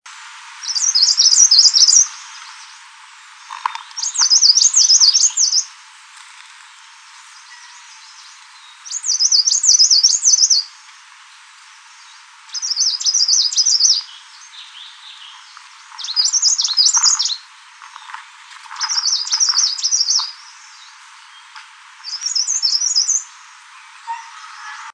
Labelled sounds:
Blyth's Leaf Warbler (Phylloscopus reguloides)
- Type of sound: song
- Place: track to Yay Ayekan reservoir, near Kalaw, Myanmar
- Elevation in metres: 1500
- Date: 2018-04-11 17:00